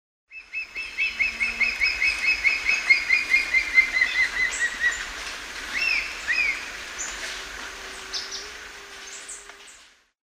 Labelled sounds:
Barred Hawk (Morphnarchus princeps)
- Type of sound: call
- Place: Cotopaxi: Las Palmas-La Chala, Ecuador
- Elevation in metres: 1750
- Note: Moore et al. 2013: Bird Sounds of Ecuador DVD Double-noted call after display song of a soaring bird